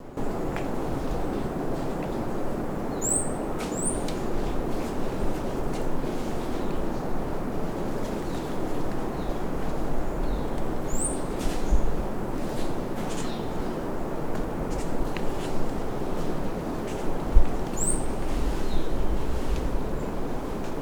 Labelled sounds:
Black-chested Fruiteater (Pipreola lubomirskii)
- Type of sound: call
- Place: Reserva Natural Los Ariscos, Pitalito, Huila, Colombia
- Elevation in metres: 1900
- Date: 2019-06-16 11:41